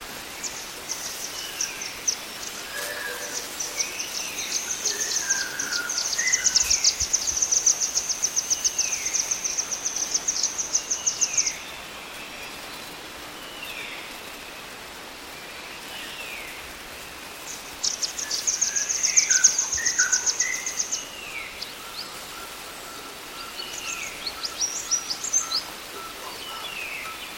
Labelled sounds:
Orange Minivet (Pericrocotus flammeus)
- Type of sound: call
- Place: Kandy, Sri Lanka
- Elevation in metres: 600
- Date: 2014-12-11 06:30